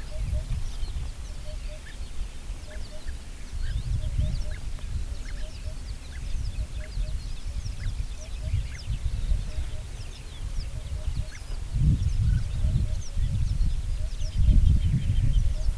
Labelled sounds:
Eurasian Hoopoe (Upupa epops)
- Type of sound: song